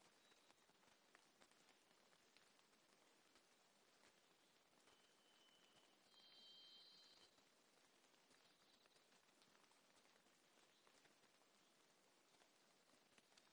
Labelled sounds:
Varied Thrush (Ixoreus naevius)
- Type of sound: song